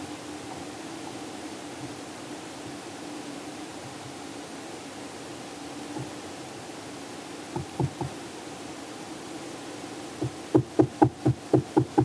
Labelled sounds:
Black Woodpecker (Dryocopus martius)
- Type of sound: drumming